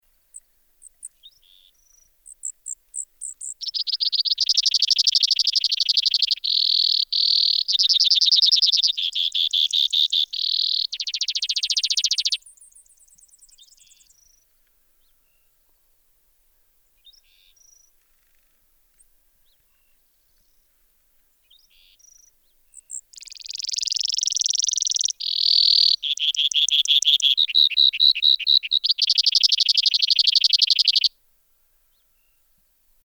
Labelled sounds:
Brewer's Sparrow (Spizella breweri)
- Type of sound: song
- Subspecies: breweri
- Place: Mack, Mesa County, Colorado, United States
- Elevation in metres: 1300
- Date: 2011-04-27 09:20
- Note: natural vocalization; 'long song' from two birds